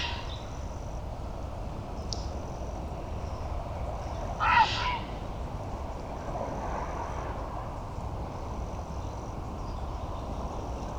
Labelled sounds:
Grey Heron (Ardea cinerea)
- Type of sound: flight call